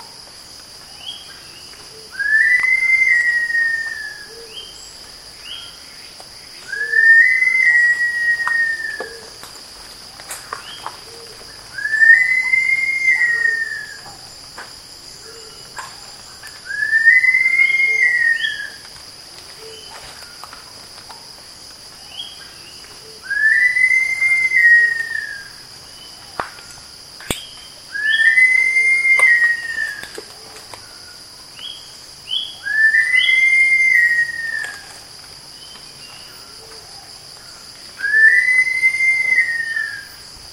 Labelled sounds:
Green-backed Kingfisher (Actenoides monachus)
- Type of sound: song
- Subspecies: monachus
- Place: Bogani Nani Wartabone National Park, Sulawesi, Indonesia
- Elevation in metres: 360
- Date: 2016-08-03 07:30